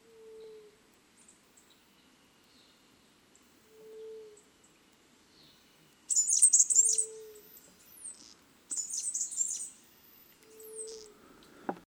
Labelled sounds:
Sooty Grassquit (Asemospiza fuliginosa)
- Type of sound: song